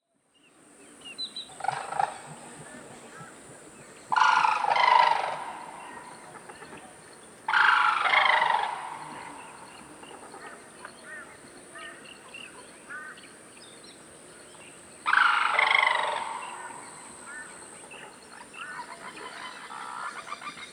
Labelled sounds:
Sarus Crane (Antigone antigone)
- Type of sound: flight call
- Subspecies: gillae
- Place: Chong Swamp, Oyala-Thumutang NP, Queensland, Australia
- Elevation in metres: 70
- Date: 2018-08-31 17:00
- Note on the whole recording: Calls from a group of five birds in flight